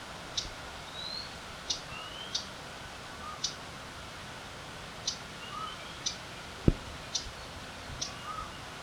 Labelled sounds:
Dusky Warbler (Phylloscopus fuscatus)
- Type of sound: call
- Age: adult
- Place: Nakhon Pathom, Amphoe Mueang Nakhon Pathom, Chang Wat Nakhon Pathom, Thailand
- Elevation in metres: 10
- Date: 2022-01-21 18:00